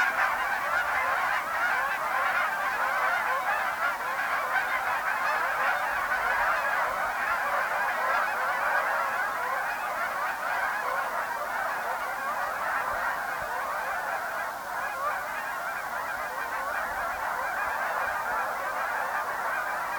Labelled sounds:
Snow Goose (Anser caerulescens)
- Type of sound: call